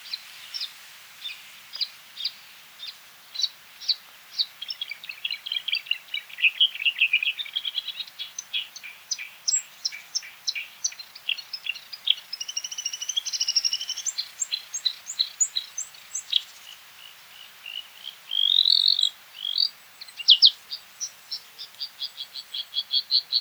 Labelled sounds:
Marsh Warbler (Acrocephalus palustris)
- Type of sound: song
- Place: Kilnsea, East Riding of Yorkshire, England, United Kingdom
- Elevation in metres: 0
- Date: 2023-06-14 08:00